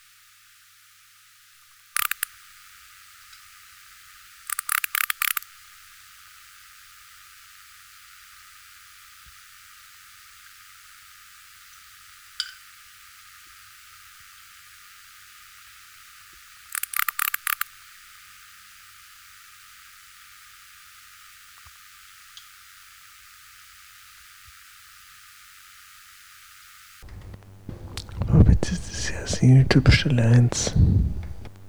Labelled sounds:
Balkan Saw Bush-cricket (Barbitistes yersini)
- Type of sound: ? calling song
- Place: Dalmatien, Island of Hvar, Sucuraj (17° 11' E, 43° 7' N), coll. M. & K.-G. Heller, location:, Croatia
- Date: 2006-05-30